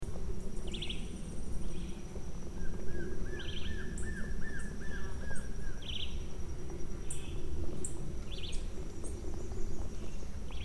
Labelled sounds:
White-bearded Antshrike (Biatas nigropectus)
- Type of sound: song
- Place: Forestal Belga (Cruce Caballero), San Pedro, Misiones, Argentina
- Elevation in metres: 420
- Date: 2019-10-19 10:00
- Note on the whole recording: BLL535-31 "AVES ARGENTINAS/AOP Inventario Fauna"